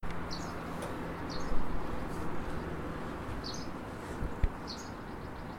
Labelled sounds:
House Sparrow (Passer domesticus)
- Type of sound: song
- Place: Tarragonès (near Cambrils), Tarragona, Catalunya, Spain
- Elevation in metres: -1960
- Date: 2020-06-12 07:30